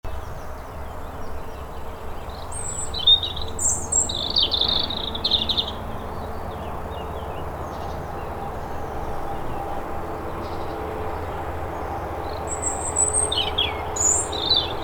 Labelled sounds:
European Robin (Erithacus rubecula)
- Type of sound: song
- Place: Savigny-lès-Beaune, Côte-d'Or, Bourgogne Franche-Comté, France
- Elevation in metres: 260
- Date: 2017-06-15 07:00